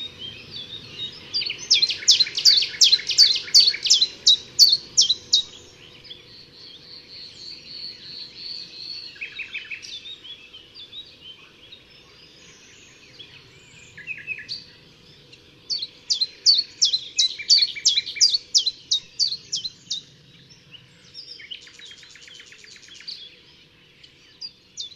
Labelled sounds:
Common Chiffchaff (Phylloscopus collybita)
- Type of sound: song